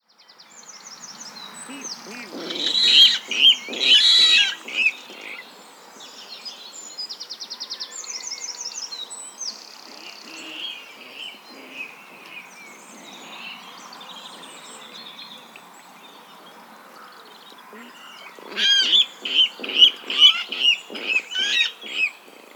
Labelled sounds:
Water Rail (Rallus aquaticus)
- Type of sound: call
- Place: Maganey, Kildare, Ireland
- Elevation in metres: 50
- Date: 2017-03-11 09:00